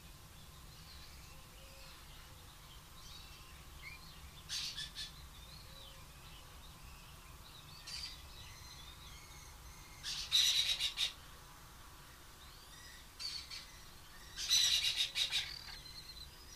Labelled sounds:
Lesser Kestrel (Falco naumanni)